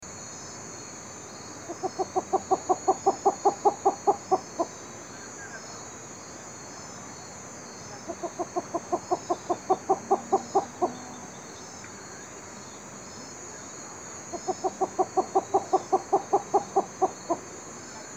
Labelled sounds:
Pacific Screech Owl (Megascops cooperi)
- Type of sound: song
- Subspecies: cooperi
- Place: Caño Negro Wildlife Refuge (riparian forest), Alajuela, Costa Rica
- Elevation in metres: 40
- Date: 2019-02-03